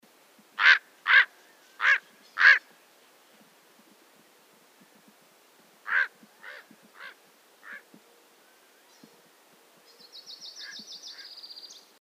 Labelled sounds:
Chihuahuan Raven (Corvus cryptoleucus)
- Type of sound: call
- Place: San Simon Cienega, Cochise County, Arizona, United States
- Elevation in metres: 1100
- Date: 2015-04-24 07:03